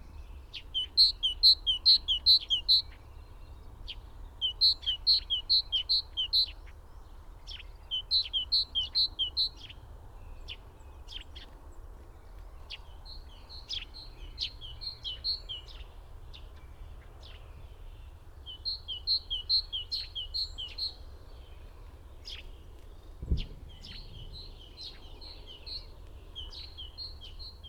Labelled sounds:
Great Tit (Parus major)
- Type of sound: call